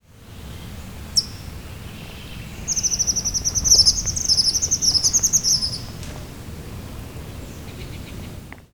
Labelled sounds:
White-throated Kingbird (Tyrannus albogularis)
- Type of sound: duet, song
- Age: adult
- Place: Floresta Estadual Edmundo Navarro de Andrade (FEENA), Rio Claro, São Paulo, Brazil
- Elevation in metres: 650
- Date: 2019-10-01 09:30